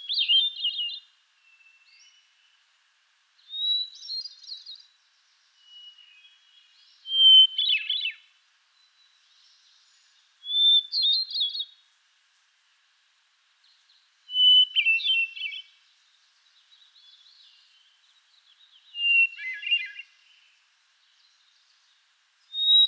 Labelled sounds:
Hermit Thrush (Catharus guttatus)
- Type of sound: song